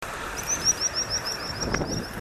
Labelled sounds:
Common Sandpiper (Actitis hypoleucos)
- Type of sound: flight call
- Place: Paul de Lagos, Lagos, Faro, Portugal
- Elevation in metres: 30
- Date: 2018-08-23 19:21